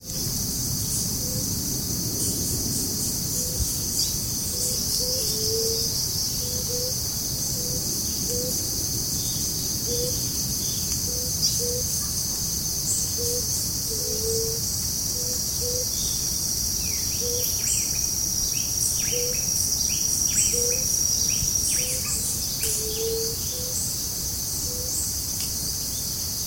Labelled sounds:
Blue Ground Dove (Claravis pretiosa)
- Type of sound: song
- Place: Manglares Churute Ecological Reserve, Guayas, Ecuador
- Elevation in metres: 50
- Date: 2019-04-10 11:30